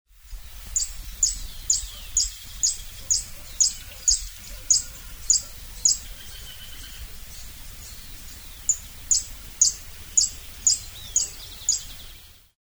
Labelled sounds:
Sparkling Violetear (Colibri coruscans)
- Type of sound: call, song
- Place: Bogota, Quebrada la Vieja, Colombia
- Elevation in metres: 2700
- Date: 2002-12-12 08:00
- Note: Compare to double-click of thalassinus, which is sympatric